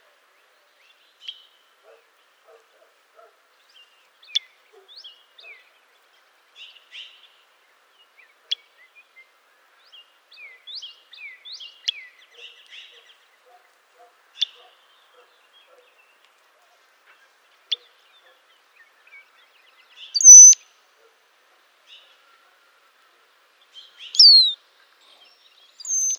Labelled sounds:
Brown-headed Cowbird (Molothrus ater)
- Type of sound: call, plik call
- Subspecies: obscurus
- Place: Portal, Arizona, United States
- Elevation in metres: 1400
- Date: 2015-05-15 18:13
- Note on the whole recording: giving this little chip call from the top of a tall mesquite in the evening, then several song-whistles, the interval shortened by eight seconds at 1:14